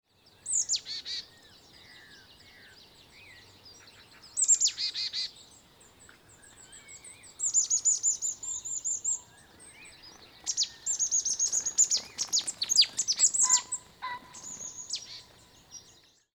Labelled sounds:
Marsh Tit (Poecile palustris)
- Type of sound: song
- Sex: male
- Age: adult
- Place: Beijing, Pinggu., China
- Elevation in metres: 100
- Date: 2022-04-05 15:30
- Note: I think it's Marsh Tit, but I'm not sure, cos I leave the mic under the tree in the Vally. I hope you can help me. 四月的一个下午,在山谷里,我把ME67麦克风放在树林中,走开。